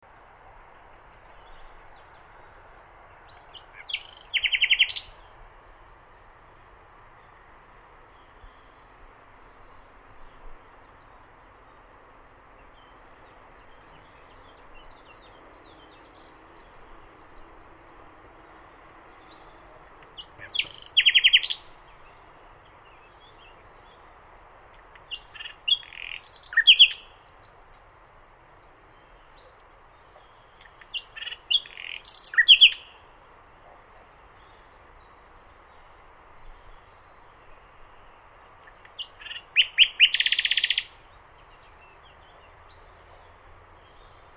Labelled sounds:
Common Nightingale (Luscinia megarhynchos)
- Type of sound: song
- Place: Sete Fontes, São Victor (near Braga) Braga, Portugal
- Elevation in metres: 220
- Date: 2016-04-20 12:31